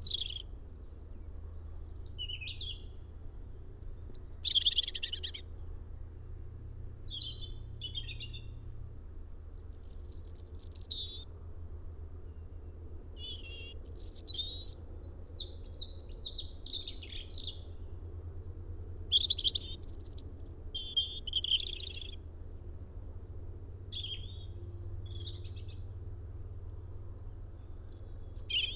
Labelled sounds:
European Robin (Erithacus rubecula)
- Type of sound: song